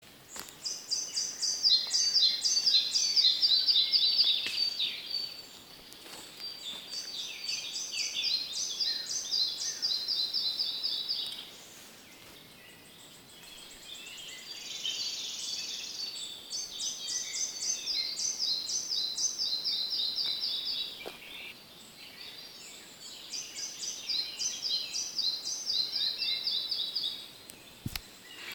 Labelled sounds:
Red-breasted Flycatcher (Ficedula parva)
- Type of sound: song
- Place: Aziory Forest Reserve, Grodna District, Hrodna Province, Belarus
- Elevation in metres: 130
- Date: 2014-05-21 10:30